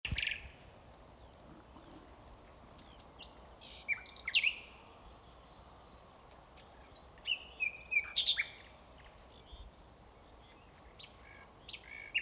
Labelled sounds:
Common Nightingale (Luscinia megarhynchos)
- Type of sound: song
- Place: Uppsala, Uppsala, Uppsala County, Sweden
- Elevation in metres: 20
- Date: 2022-05-12 05:00